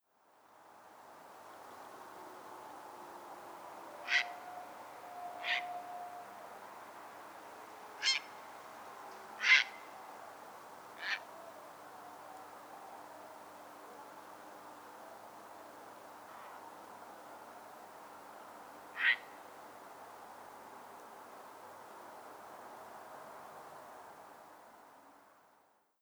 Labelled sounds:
Grey Heron (Ardea cinerea)
- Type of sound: nocturnal flight call
- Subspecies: cinerea
- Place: Tartu, Tartu City, Tartu maakond, Estonia
- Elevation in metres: 70
- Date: 2020-08-27 23:00
- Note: hpf, nr